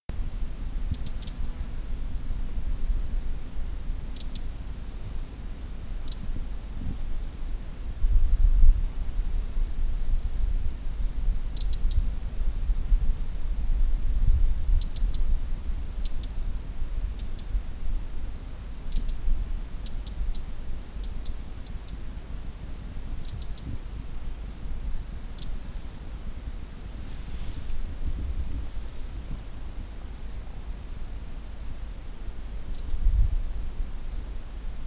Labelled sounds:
Eurasian Wren (Troglodytes troglodytes)
- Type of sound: alarm call
- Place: Parentis-en-Born, Landes forest, Aquitaine, France
- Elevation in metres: 40
- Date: 2015-08-20 10:30
- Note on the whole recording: The bird was calling while hopping and making short flights in brambles, then flying at us and returning to the vegetation which is probably its territory. The tail was raised vertically and the bird appeared very upset as we were walking on the track, too close to its area. Pine forest edge with young pines, brambles and ferns. Some wind and agricultural work in background